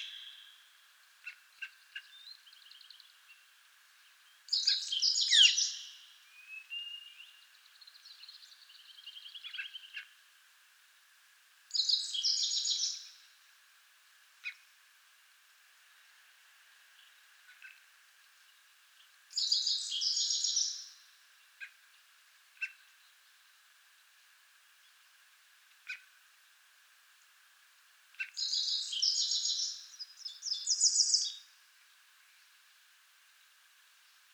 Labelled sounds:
Rufous-crowned Sparrow (Aimophila ruficeps)
- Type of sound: song